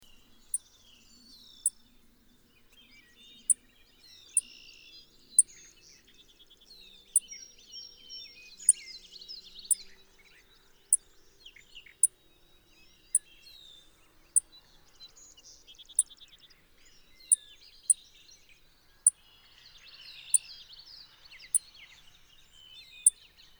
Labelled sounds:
Henslow's Sparrow (Centronyx henslowii)
- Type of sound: alarm call
- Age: adult
- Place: Big Rock Forest Preserve, Kane County, Illinois, United States
- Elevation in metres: 200
- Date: 2020-06-24 06:32